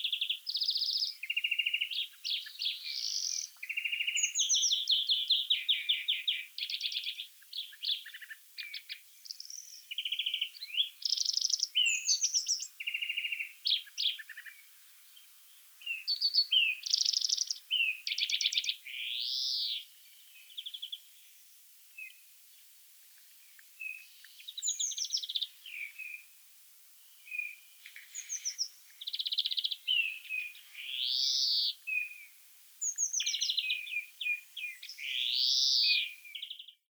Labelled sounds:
European Greenfinch (Chloris chloris)
- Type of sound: song